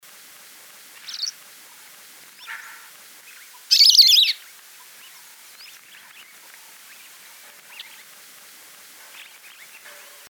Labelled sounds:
White-throated Canary (Crithagra albogularis)
- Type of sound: song
- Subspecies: albogularis
- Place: c35km from R355 on rd into Tankwa Karoo NP, Breede River DC, Cape Winelands, Western Cape, South Africa
- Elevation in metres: 400
- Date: 2019-10-23 08:39